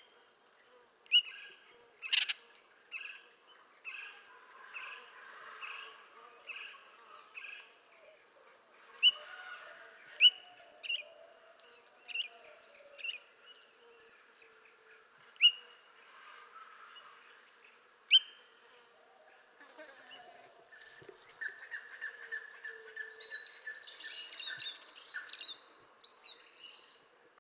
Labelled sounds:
Northern Beardless Tyrannulet (Camptostoma imberbe)